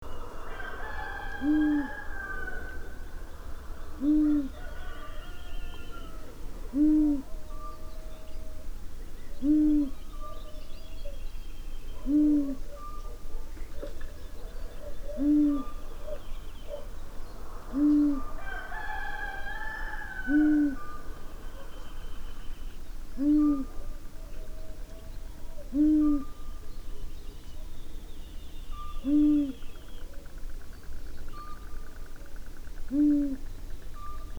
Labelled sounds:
Long-eared Owl (Asio otus)
- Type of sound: song
- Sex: female
- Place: Tierra de Trujillo (near Trujillo), Cáceres, Extremadura, Spain
- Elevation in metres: 550
- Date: 2012-03-26 06:30